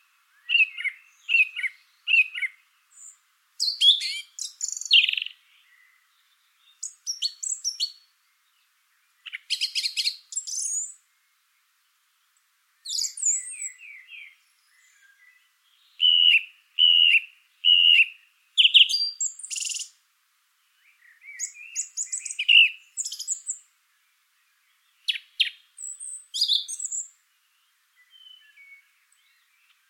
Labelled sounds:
Song Thrush (Turdus philomelos)
- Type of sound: song